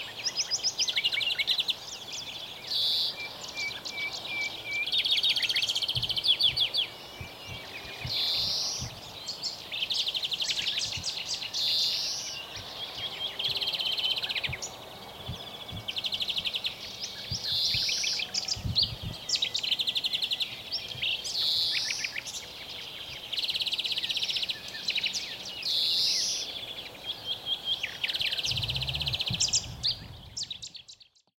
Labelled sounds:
European Greenfinch (Chloris chloris)